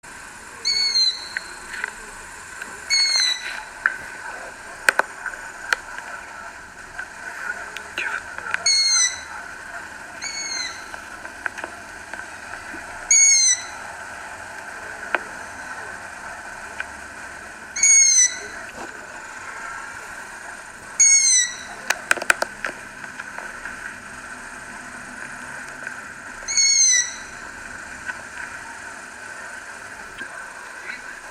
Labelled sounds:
Long-eared Owl (Asio otus)
- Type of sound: begging call
- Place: Bavly, Bavlinsky District, Respublika Tatarstan, Russian Federation
- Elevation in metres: 180
- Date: 2020-07-15 22:00